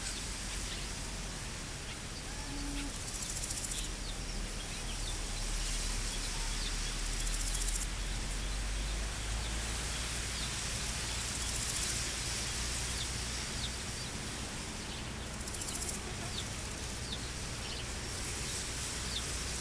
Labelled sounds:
Chrysochraon dispar
- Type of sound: calling song